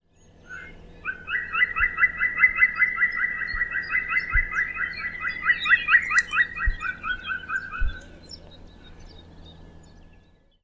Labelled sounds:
Black Woodpecker (Dryocopus martius)
- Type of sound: song
- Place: Arrondissement de Pontivy (near Saint-Aignan), Morbihan, Brittany, France
- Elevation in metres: 190
- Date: 2022-04-03 10:30